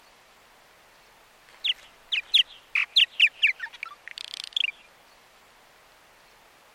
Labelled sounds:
Purple Martin (Progne subis)
- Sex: male
- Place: 3 km south of Fishing Lake, SK, Canada
- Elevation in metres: 550
- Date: 2015-06-10 17:45
- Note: Recorded using a Sennheiser ME64 /K6 mic and a Olympus LS-14 recorder. Modifications: HPF 1000 @ 6dB PUMA was atop a light post in yard. Microphone was approximately 5 meters away from bird during recording. Same individual as XC278199 & XC278203